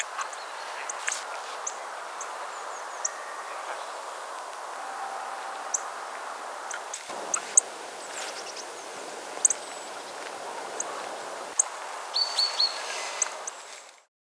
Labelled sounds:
Little Bunting (Emberiza pusilla)
- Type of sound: call, flight call
- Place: Kallvik, Helsinki, Uusimaa, Finland
- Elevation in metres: 0
- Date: 2020-10-16 09:00